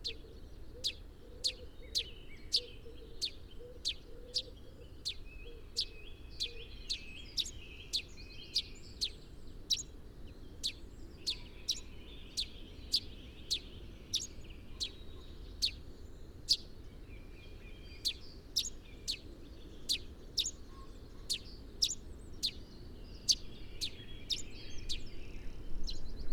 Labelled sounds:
Eurasian Tree Sparrow (Passer montanus)
- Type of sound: call